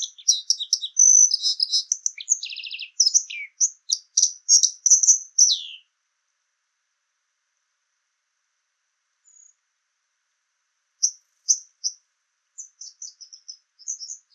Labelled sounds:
White-throated Dipper (Cinclus cinclus)